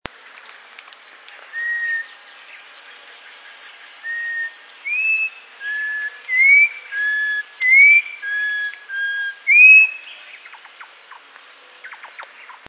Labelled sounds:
Orange-backed Troupial (Icterus croconotus)
- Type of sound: song
- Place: La Habana, El Cutal, Beni dept., Bolivia
- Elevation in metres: 150
- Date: 2012-09-07 07:30